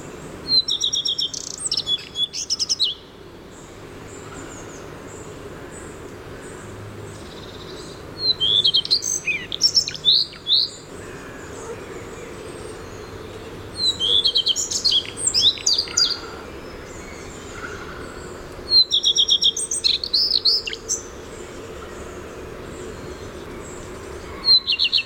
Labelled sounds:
Common Redstart (Phoenicurus phoenicurus)
- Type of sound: song